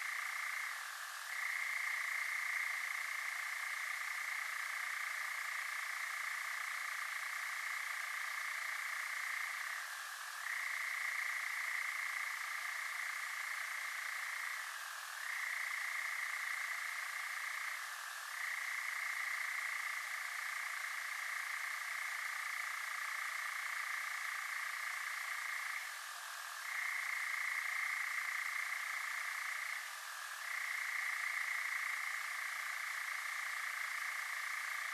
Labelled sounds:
European Nightjar (Caprimulgus europaeus)
- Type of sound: song